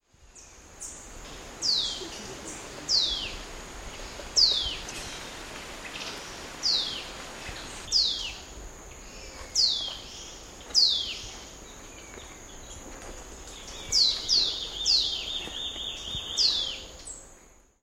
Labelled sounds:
Fulvous Shrike-Tanager (Lanio fulvus)
- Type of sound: call
- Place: Rio Grande forest reserve, Bolívar, Venezuela
- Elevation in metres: 160
- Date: 2015-02-08 00:00